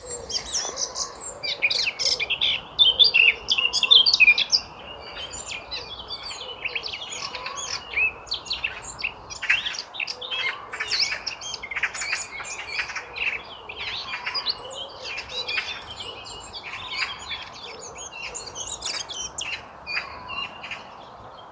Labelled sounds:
Eurasian Blackcap (Sylvia atricapilla)
- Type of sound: song
- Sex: male
- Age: adult
- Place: Fort 2, Wommelgem, Belgium
- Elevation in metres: 10
- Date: 2020-05-17